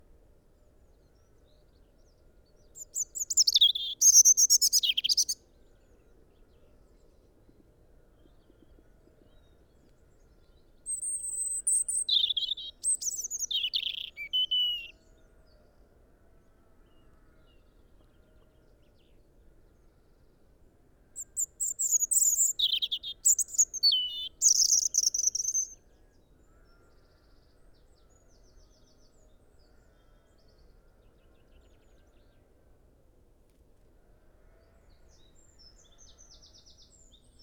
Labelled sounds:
European Robin (Erithacus rubecula)
- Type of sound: song
- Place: Ryedale District (near West Heslerton), North Yorkshire, England, United Kingdom
- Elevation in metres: 160
- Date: 2017-04-21 07:02